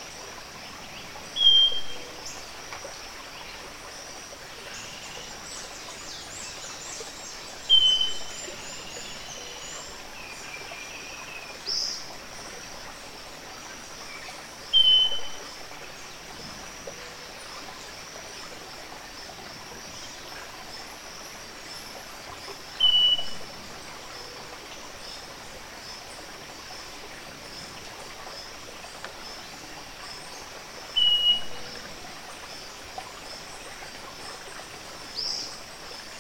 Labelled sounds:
Southern Nightingale-Wren (Microcerculus marginatus)
- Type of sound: song